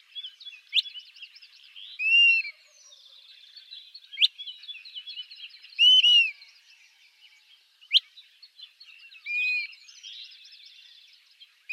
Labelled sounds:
Dusky-capped Flycatcher (Myiarchus tuberculifer)
- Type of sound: dawn song